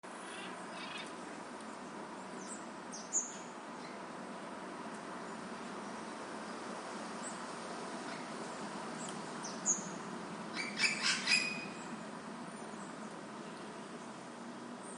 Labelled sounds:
Orange-winged Amazon (Amazona amazonica)
- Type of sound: song
- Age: adult
- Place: Res. Ducal, bou. Raúl Leoni, urb. Caurimare, mun. Baruta, Ccs, Miranda, Venezuela
- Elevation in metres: 855
- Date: 2019-10-13 17:28
- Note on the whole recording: ecosistema urbano altamente intervenido